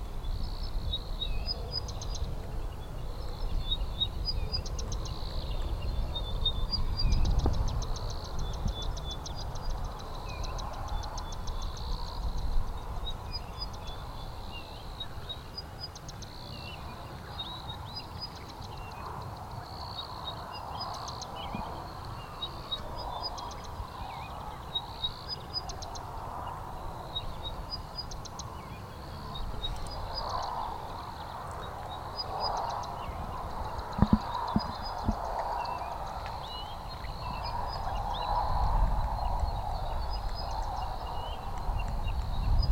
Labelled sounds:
Cloud Cisticola (Cisticola textrix)
- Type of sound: song